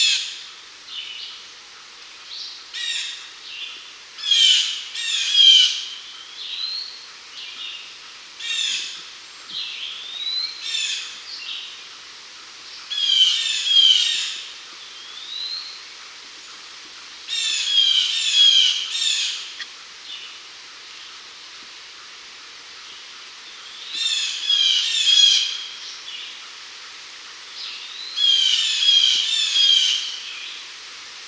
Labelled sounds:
Blue Jay (Cyanocitta cristata)
- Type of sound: call